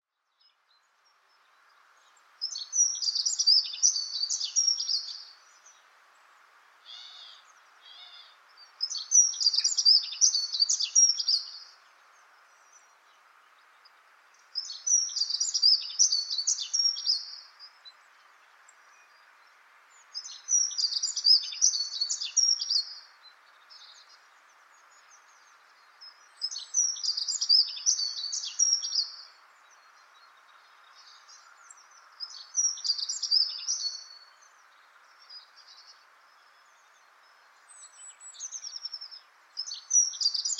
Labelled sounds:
Dunnock (Prunella modularis)
- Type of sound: song
- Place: Brederolaan, Eindhoven, Noord-Brabant, Netherlands
- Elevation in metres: 20
- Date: 2024-03-03 09:10